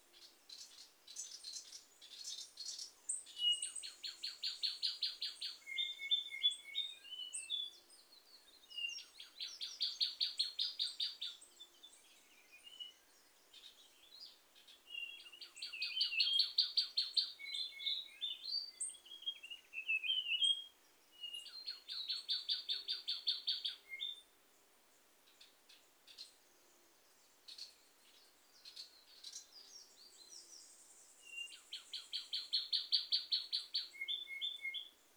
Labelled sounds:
Sepia-brown Wren (Cinnycerthia olivascens)
- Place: La Cristalina (Neira, Caldas), Colombia
- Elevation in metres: 2500
- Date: 2024-02-27 06:51